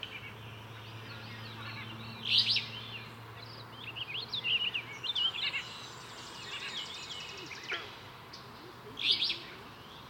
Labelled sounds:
Alder Flycatcher (Empidonax alnorum)
- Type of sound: song
- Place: Cow Path Lane, Hollis, Hillsborough County, New Hampshire, United States
- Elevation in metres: 90
- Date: 2021-05-22 08:30